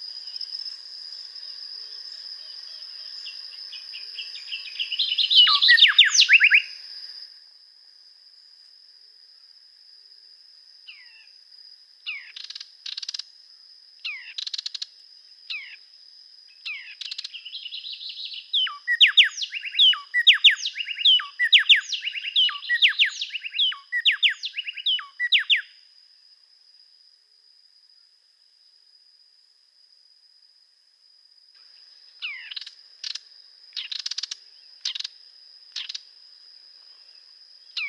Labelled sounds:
Moustached Wren (Pheugopedius genibarbis)